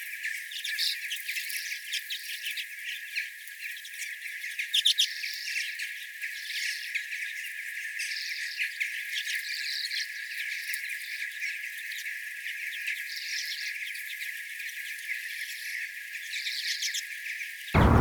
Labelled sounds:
Common Redpoll (Acanthis flammea)